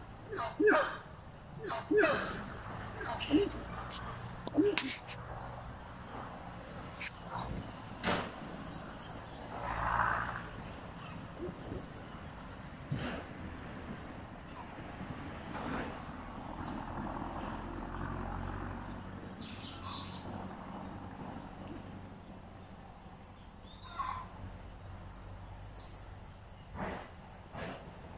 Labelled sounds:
Horned Screamer (Anhima cornuta)
- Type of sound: song